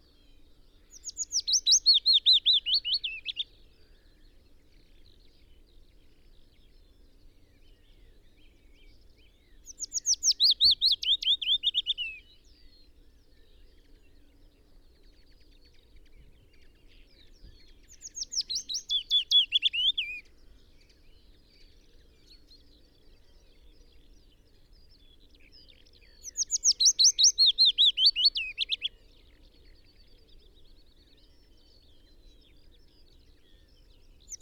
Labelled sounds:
Willow Warbler (Phylloscopus trochilus)
- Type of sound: song